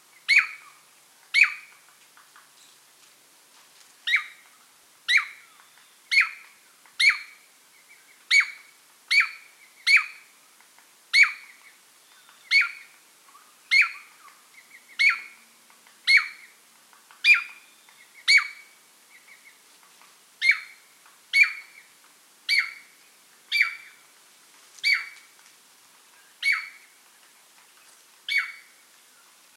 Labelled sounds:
Blue Manakin (Chiroxiphia caudata)
- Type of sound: call